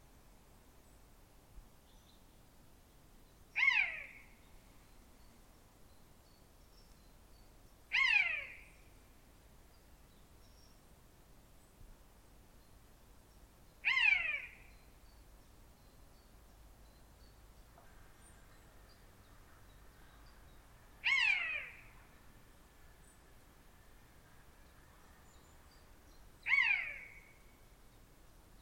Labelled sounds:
Common Buzzard (Buteo buteo)
- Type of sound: begging call, call, flight call
- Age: juvenile
- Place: Stolowe Mts. National Park, Kłodzko County, Lower Silesian Voivodeship, Poland
- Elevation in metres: 750
- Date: 2016-07-07 18:30